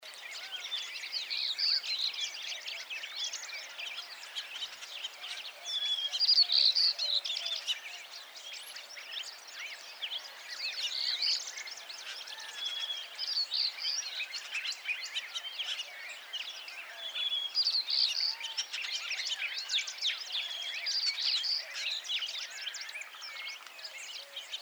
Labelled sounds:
White-crowned Sparrow (Zonotrichia leucophrys)
- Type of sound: song
- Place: Portal, Arizona, United States
- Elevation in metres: 1400
- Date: 2009-05-08 05:33
- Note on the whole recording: songs of migrants en chorus; subspecies ID not certain for all